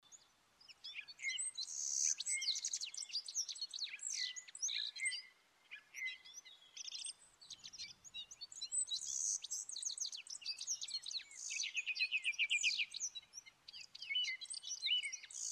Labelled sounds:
Citril Finch (Carduelis citrinella)
- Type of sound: song
- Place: Allemont, Isère, Auvergne-Rhône-Alpes, France
- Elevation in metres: 2200
- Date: 2011-04-24 11:00